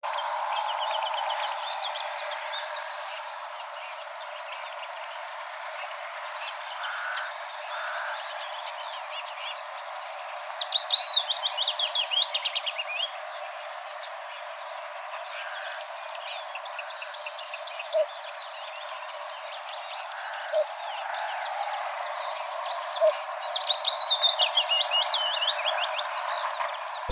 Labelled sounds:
Eurasian Penduline Tit (Remiz pendulinus)
- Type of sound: call
- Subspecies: pendulinus
- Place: Novocheboksarsk, gorod Novocheboksarsk, Chuvashia, Russian Federation
- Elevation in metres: 80
- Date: 2014-05-27 09:30